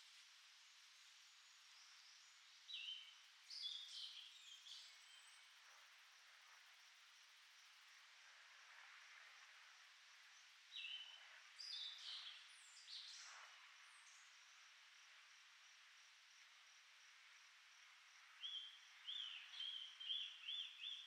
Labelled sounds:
Yellow-legged Thrush (Turdus flavipes)
- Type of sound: song